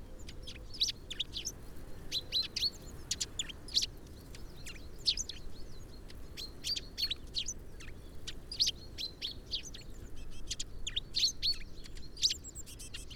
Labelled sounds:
Eurasian Tree Sparrow (Passer montanus)
- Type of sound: call